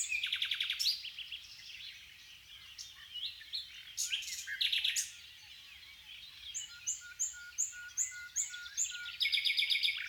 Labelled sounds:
Common Nightingale (Luscinia megarhynchos)
- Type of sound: song